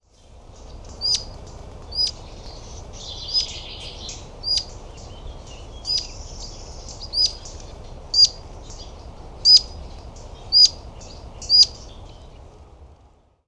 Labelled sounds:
Collared Flycatcher (Ficedula albicollis)
- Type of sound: call
- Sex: male
- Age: adult
- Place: Corigliano Calabro, Province of Cosenza, Calabria, Italy
- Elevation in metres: 0
- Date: 2022-04-19 11:50
- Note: Individual in migration